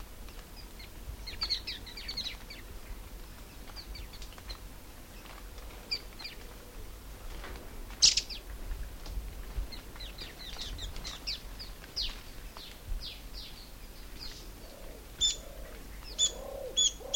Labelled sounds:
Christmas White-eye (Zosterops natalis)
- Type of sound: call